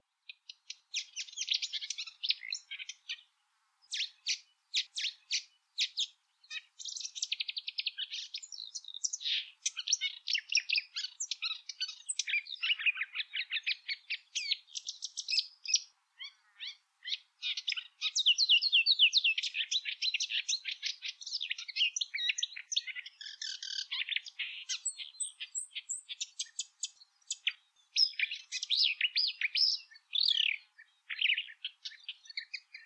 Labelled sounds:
Marsh Warbler (Acrocephalus palustris)
- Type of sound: song
- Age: adult
- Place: City of Matlosana (near Hartbeesfontein), Southern DC, North West, South Africa
- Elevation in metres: 1400
- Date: 2022-03-12 09:00
- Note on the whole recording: Bird calling softly from overgrown, weedy area